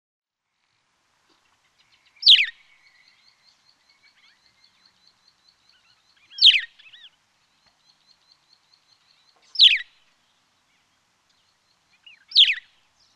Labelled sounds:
Great Sparrow (Passer motitensis)
- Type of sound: call, song
- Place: Namibgrens guest farm, Namibia
- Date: 2016-11-05 17:30
- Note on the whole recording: Song and call in flight